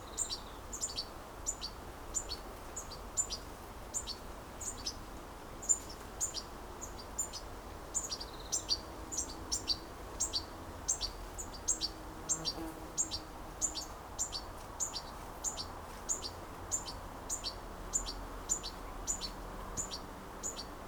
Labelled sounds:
European Goldfinch (Carduelis carduelis)